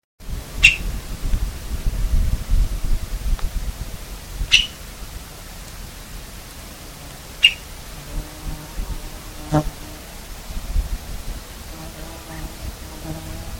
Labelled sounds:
Syrian Woodpecker (Dendrocopos syriacus)
- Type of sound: call
- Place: Chervenakovets, Strelcha, Pazardzhik Province, Bulgaria
- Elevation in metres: 480
- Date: 2015-07-29 20:21